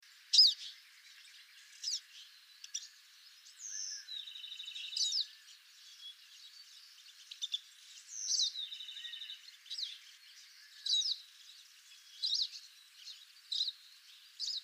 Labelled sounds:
Pine Siskin (Spinus pinus)
- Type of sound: call, song
- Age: adult
- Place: Portal, Arizona, United States
- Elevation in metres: 1400
- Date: 2020-03-30 06:35
- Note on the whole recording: two or three wintering or migrating birds giving calls and intermittent soft song-like vocalizations from the canopy of a leafing out 10 m elm; departure flight calls at the end